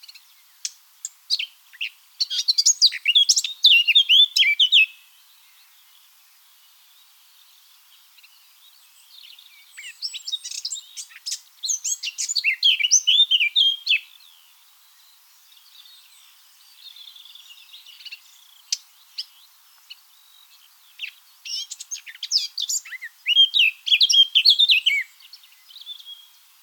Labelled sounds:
Eurasian Blackcap (Sylvia atricapilla)
- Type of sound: song